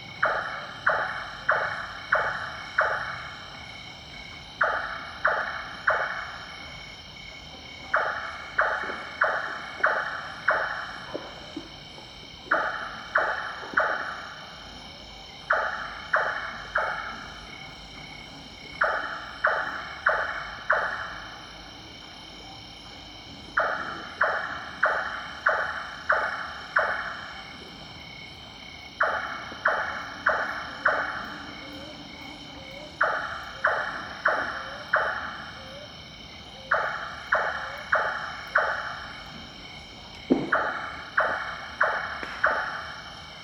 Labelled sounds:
Large-tailed Nightjar (Caprimulgus macrurus)
- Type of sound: song